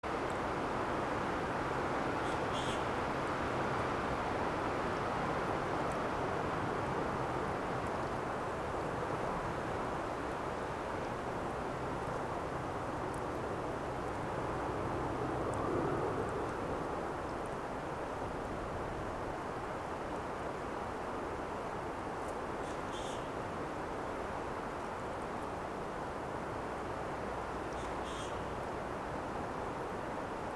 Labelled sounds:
Common Goldeneye (Bucephala clangula)
- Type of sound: song
- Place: Noyabrsk, Gorod Noyabr'sk, Yamalo-Nenetskiy, Russian Federation
- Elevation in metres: 100
- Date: 2018-05-28 02:30